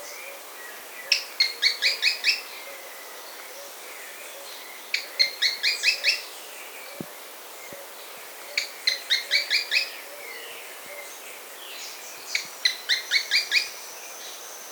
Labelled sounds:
Pearly-vented Tody-Tyrant (Hemitriccus margaritaceiventer)
- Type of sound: call, song
- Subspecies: septentrionalis
- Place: Mana Dulce, Cundinamarca, Colombia
- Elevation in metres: 380
- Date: 2020-04-17 08:00